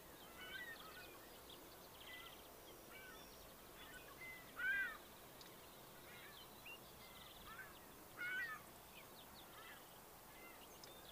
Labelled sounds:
Green-tailed Towhee (Pipilo chlorurus)
- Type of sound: song